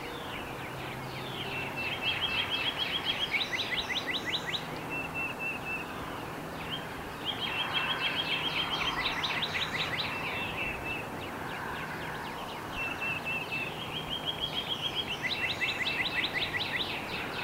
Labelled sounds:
Northern Cardinal (Cardinalis cardinalis)
- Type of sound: song